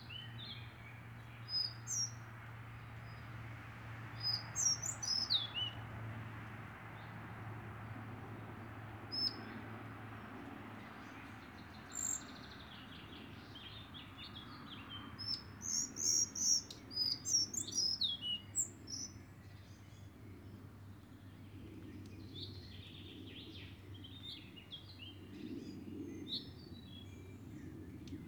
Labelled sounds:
Collared Flycatcher (Ficedula albicollis)